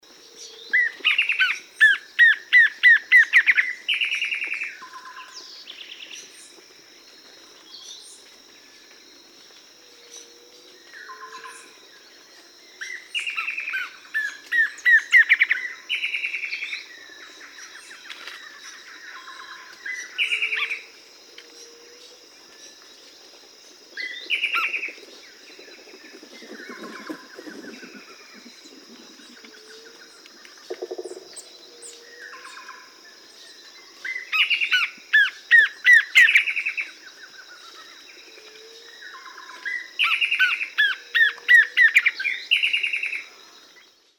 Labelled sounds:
Blackish Antbird (Cercomacroides nigrescens)
- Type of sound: female song
- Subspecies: approximans
- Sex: male
- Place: Borba, Amazonas, Brazil
- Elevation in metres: 30
- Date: 2004-08-15 06:06
- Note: Scrub at edge of terra firme forest